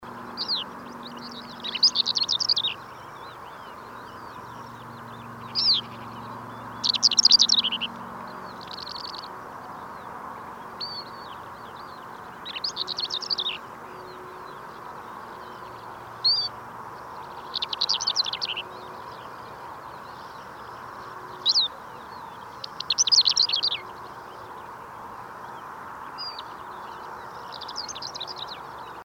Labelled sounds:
Greater Short-toed Lark (Calandrella brachydactyla)
- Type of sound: flight song, song
- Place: Timoneda d'Alfés, Lleida, Catalonia, Spain
- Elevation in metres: 190
- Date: 2017-04-14 10:30